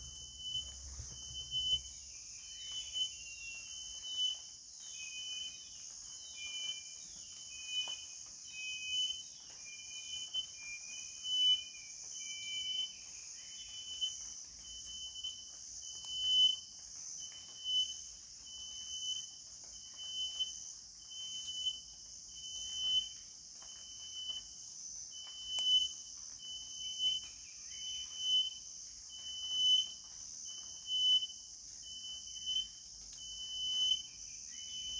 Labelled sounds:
Yellow-breasted Tailorbird (Orthotomus samarensis)
- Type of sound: song
- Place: Rajah Sikatuna NP, Bohol, Philippines
- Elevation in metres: 380
- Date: 2022-06-04 14:30